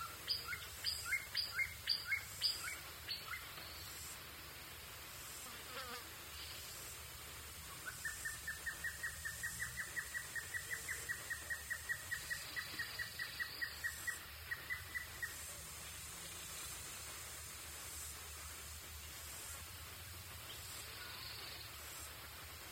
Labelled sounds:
Groove-billed Ani (Crotophaga sulcirostris)
- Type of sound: call, song
- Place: Aguilares, Aguilares, San Salvador, El Salvador
- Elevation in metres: 320
- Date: 2017-05-26 11:00
- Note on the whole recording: Una canción que nunca había escuchado. Dos grabaciones An unusual call, I never heard of it. Two recordings